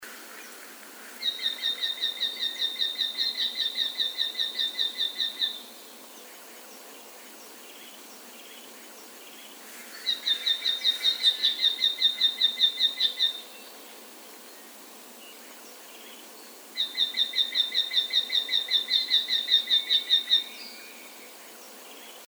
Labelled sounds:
Rwenzori Apalis (Oreolais ruwenzorii)
- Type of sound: song
- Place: Echuya Central Forest Reserve, Kabale, Western Region, Uganda
- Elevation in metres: 2400
- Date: 2015-02-25 09:18